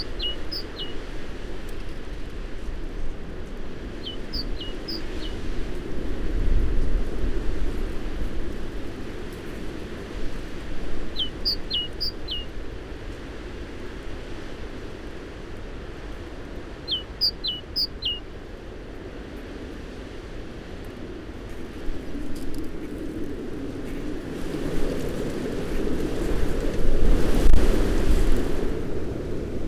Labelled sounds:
Great Tit (Parus major)
- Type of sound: call
- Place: Ryedale District (near Helperthorpe), North Yorkshire, England, United Kingdom
- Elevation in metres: 80
- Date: 2018-03-02 06:43
- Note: Great tit call ... song ..? not filtered ... parabolic ... background noise ... some wind blast at end